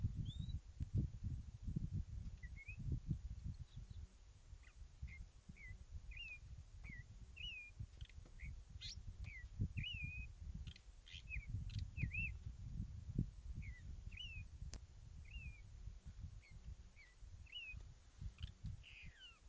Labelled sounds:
Ant-eating Chat (Myrmecocichla formicivora)
- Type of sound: song
- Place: Near Florisbad, Soutpan, Free State, South Africa
- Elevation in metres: 1300
- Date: 2017-07-27 16:30